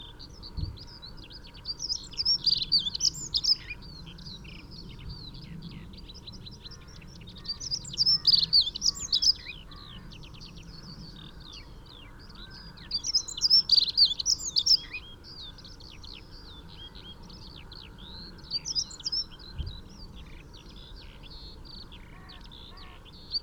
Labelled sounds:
Dunnock (Prunella modularis)
- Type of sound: song
- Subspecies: modularis
- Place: Great Britain (near Helperthorpe), North Yorkshire, England, United Kingdom
- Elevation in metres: 80
- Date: 2019-03-22 06:25
- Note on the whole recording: Dunnock song ... not filtered ... SASS used as front line mic ... background noise ... taken from extended recording